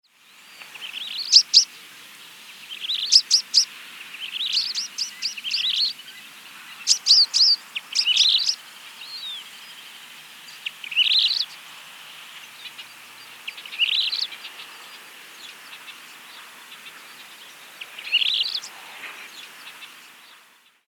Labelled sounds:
Levaillant's Cisticola (Cisticola tinniens)
- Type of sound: call, song
- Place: Langebaan Country Estate, Western Cape, South Africa
- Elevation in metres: 10
- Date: 2017-10-02 07:30
- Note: A pair singing from low bushes. Song sequences and some alarm-type calls